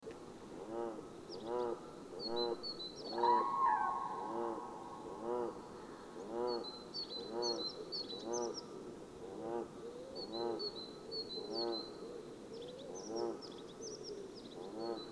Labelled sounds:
Canada Goose (Branta canadensis)
- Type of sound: call
- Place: Nyskogen, Götarshemmet, Tibro Vg, Sweden
- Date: 2011-03-26 05:14